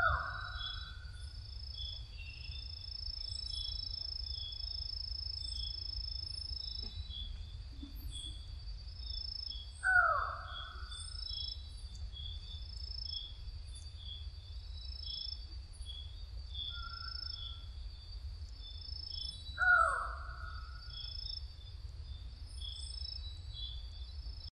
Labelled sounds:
Giant Scops Owl (Otus gurneyi)
- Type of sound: call